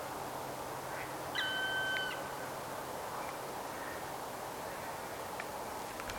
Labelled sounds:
Black Woodpecker (Dryocopus martius)
- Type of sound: song
- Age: adult
- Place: Orle/Lavrica, Ljubljana, Slovenia
- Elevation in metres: 420
- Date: 2022-01-31 13:00